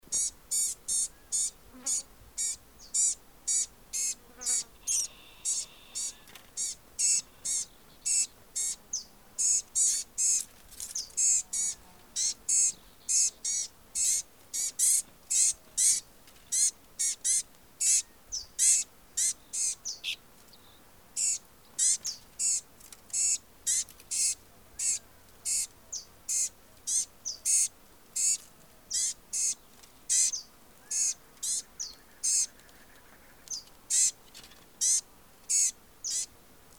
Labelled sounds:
Black-tailed Gnatcatcher (Polioptila melanura)
- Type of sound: begging
- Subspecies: lucida
- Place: Mexico Canon Guadalupe, Sierra Juarez, Baja California, Mexico
- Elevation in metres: 300
- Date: 2008-05-09